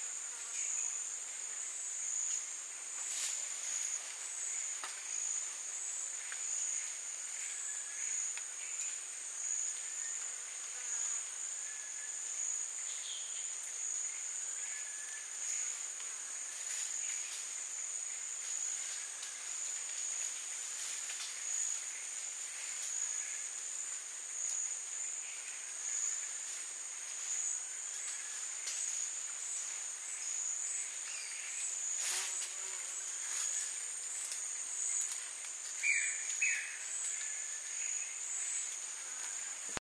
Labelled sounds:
Brownish Twistwing (Cnipodectes subbrunneus)
- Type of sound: song